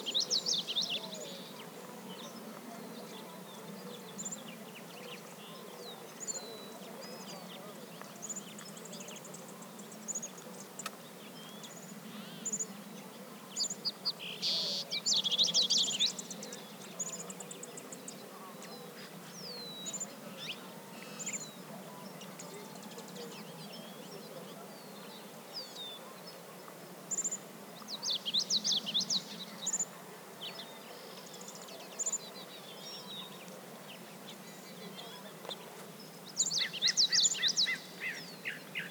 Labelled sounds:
Common Yellowthroat (Geothlypis trichas)
- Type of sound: song